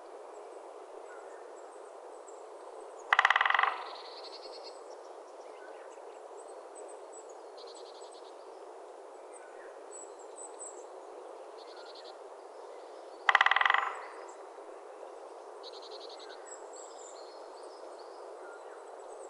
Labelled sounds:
Great Spotted Woodpecker (Dendrocopos major)
- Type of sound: drumming